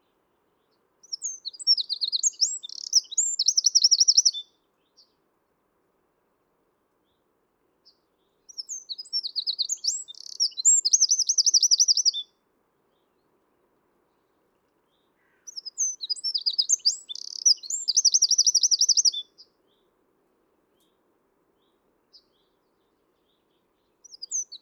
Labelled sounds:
Eurasian Wren (Troglodytes troglodytes)
- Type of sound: song